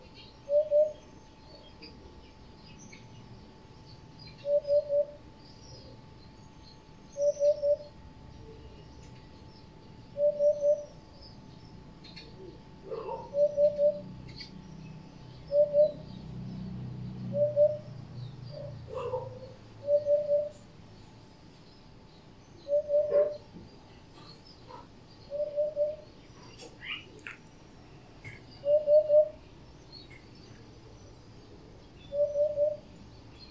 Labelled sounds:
Eurasian Hoopoe (Upupa epops)
- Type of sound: song
- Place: Lampang, Mueang Lampang District, Lampang, Thailand
- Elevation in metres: 240
- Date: 2021-05-07 08:00